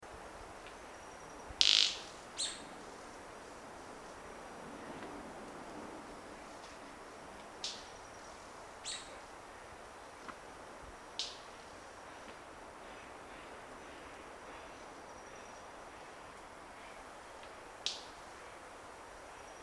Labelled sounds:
White-bearded Manakin (Manacus manacus)
- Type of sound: mechanical sounds
- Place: Reserva Feliciano Miguel Abdala, Brazil
- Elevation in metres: 400
- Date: 2015-08-12 16:00